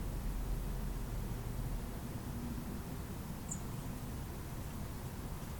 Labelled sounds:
Song Thrush (Turdus philomelos)
- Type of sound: nocturnal flight call
- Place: Great Britain (near Alfreton), Derbyshire, England, United Kingdom
- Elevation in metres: 140
- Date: 2020-11-10 00:03